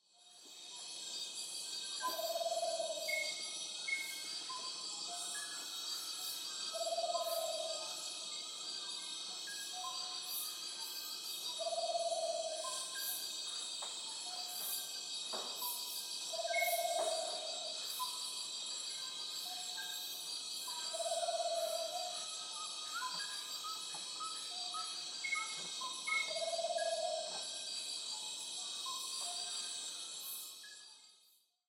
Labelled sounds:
Large Frogmouth (Batrachostomus auritus)
- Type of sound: song
- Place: Lambir Hills National Park, Sarawak, Malaysia
- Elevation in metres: 170
- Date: 2015-07-15 01:00